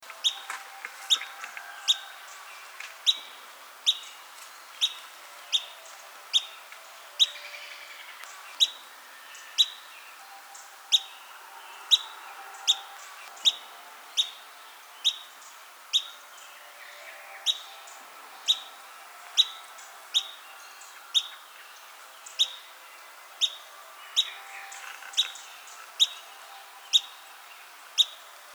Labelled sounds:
Hammond's Flycatcher (Empidonax hammondii)
- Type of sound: call
- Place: northeast of San Cristobal de las Casas, Chiapas, Mexico
- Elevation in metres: 2800
- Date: 2015-03-19 17:07